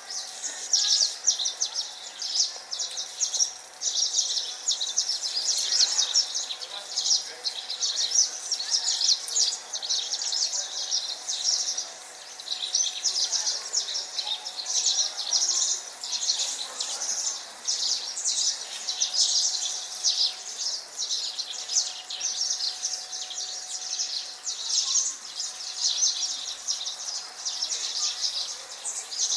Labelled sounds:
House Sparrow (Passer domesticus)